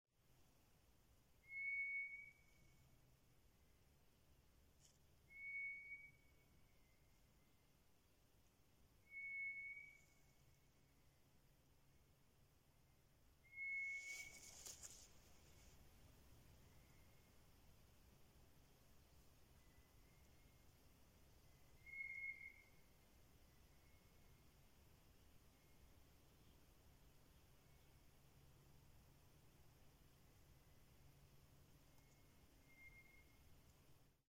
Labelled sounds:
White's Thrush (Zoothera aurea)
- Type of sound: song
- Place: Poronaysk, Poronaiskii, Сахалинская, Russian Federation
- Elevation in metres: 10
- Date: 2022-05-02 05:36